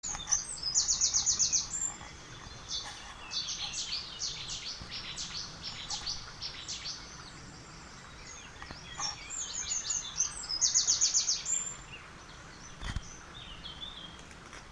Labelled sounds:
Eurasian Wren (Troglodytes troglodytes)
- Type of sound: song
- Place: Benevento, Provincia di Benevento, Campania, Italy
- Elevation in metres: 130
- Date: 2016-06-16 06:30
- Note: This recording I made last year near the river, in a willow and poplar forest band. Thanks in advance for the help